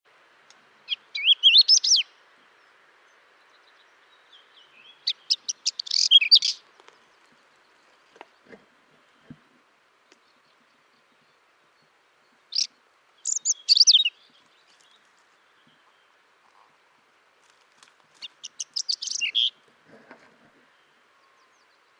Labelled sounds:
Whinchat (Saxicola rubetra)
- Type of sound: song
- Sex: male
- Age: adult
- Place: Lierne, Trøndelag, Norway
- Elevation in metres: 400
- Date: 2020-06-09 11:30